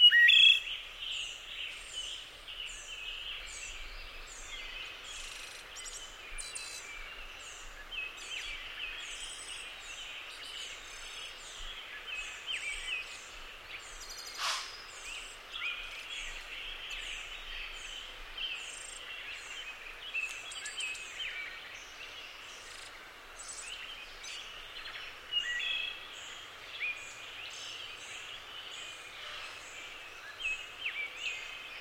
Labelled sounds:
Wood Thrush (Hylocichla mustelina)
- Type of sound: song